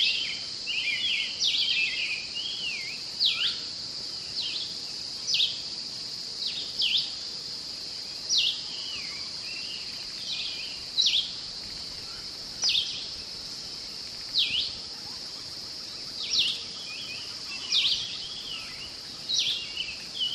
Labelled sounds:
Chivi Vireo (Vireo chivi)
- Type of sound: song